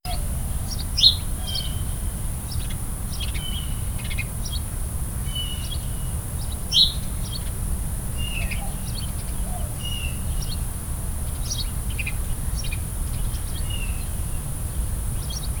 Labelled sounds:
House Sparrow (Passer domesticus)
- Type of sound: song
- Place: Texas (near Houston), Harris County, Texas, United States
- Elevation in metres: 10
- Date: 2017-07-15 07:22